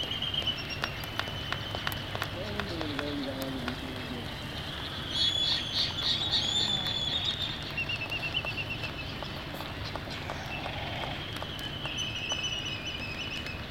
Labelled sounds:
Laysan Albatross (Phoebastria immutabilis)